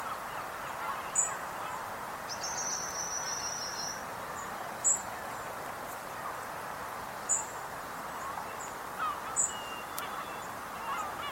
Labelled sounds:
European Robin (Erithacus rubecula)
- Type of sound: call
- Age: adult
- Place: Estuário do Âncora, Caminha, Viana do Castelo, Portugal
- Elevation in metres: 0
- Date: 2022-11-26 16:45